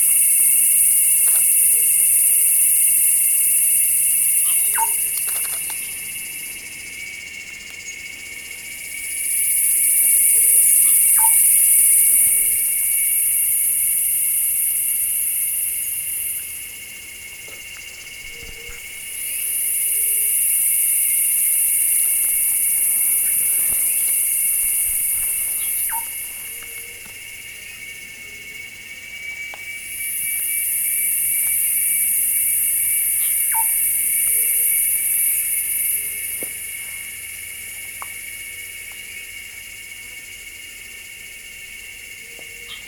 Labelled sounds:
Black-bellied Wren (Pheugopedius fasciatoventris)
- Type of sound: call